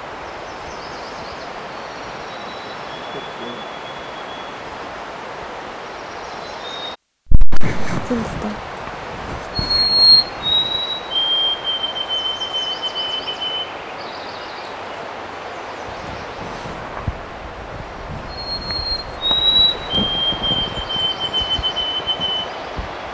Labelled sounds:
White-throated Sparrow (Zonotrichia albicollis)